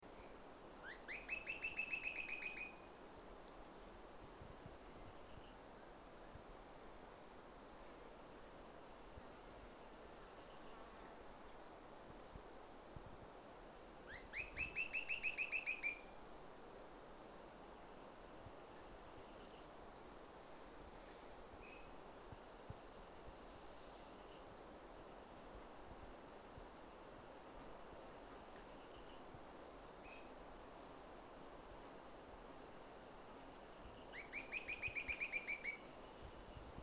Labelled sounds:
Black-throated Tody-Tyrant (Hemitriccus granadensis)
- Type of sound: call
- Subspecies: pyrrhops
- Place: Wayquechas, Manu Road, Cusco, Peru
- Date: 2009-07-29